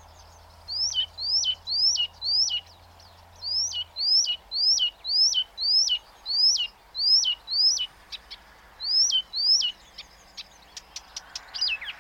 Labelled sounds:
Blyth's Reed Warbler (Acrocephalus dumetorum)
- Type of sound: song